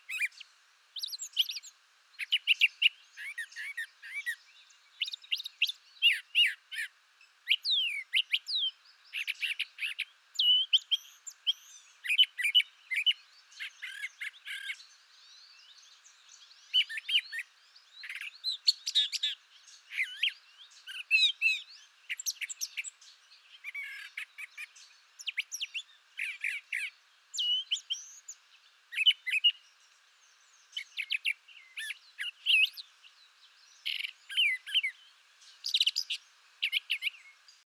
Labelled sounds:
Brown Thrasher (Toxostoma rufum)
- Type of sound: song